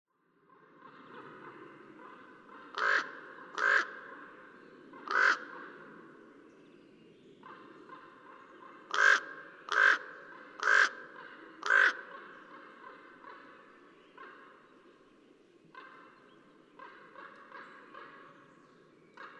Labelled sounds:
Northern Raven (Corvus corax)
- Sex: male
- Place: Gmina Leoncin, Nowy Dwór Mazowiecki County, Masovian Voivodeship, Poland
- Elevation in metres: 70
- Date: 2019-03-21 17:00